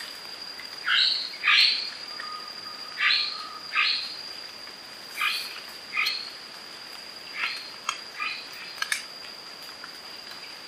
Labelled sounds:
Blue-headed Parrot (Pionus menstruus)
- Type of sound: call, flight call
- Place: Taquaral de Goiás, Taquaral de Goiás, Goiás, Brazil
- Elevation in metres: 750
- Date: 2021-12-17 6:22